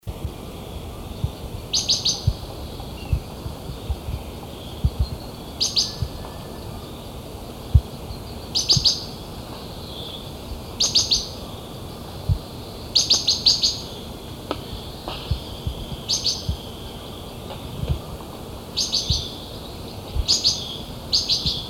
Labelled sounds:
Spot-backed Antbird (Hylophylax naevius)
- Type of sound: call, song
- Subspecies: theresae
- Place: Morona-Santiago: w-slope Cord. de Cutucú, Ecuador
- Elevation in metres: 1420
- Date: 2002-08-17 07:15